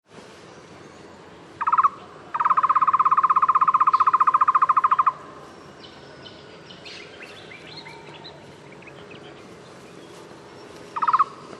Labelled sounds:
Flame-fronted Barbet (Psilopogon armillaris)
- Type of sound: song
- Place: Bali Botanical Gardens, Bali, Indonesia
- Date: 2009-07-10